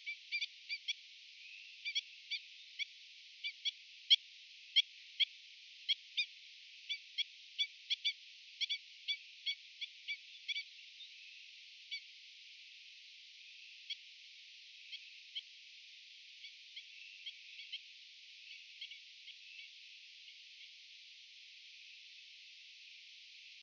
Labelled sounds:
Black-winged Stilt (Himantopus himantopus)